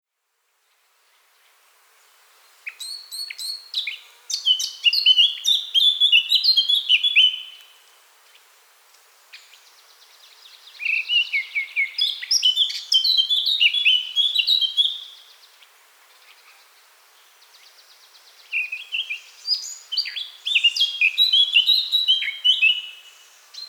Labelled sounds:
Eurasian Blackcap (Sylvia atricapilla)
- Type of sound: song
- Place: Naturpark Stromberg-Heuchelberg, Baden-Württemberg, Germany
- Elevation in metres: 380
- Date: 2014-06-23
- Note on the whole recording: Stops singing during a minute long strong gust of wind at the end of recording. Starts singing again on XC184363. Morning in deciduous forest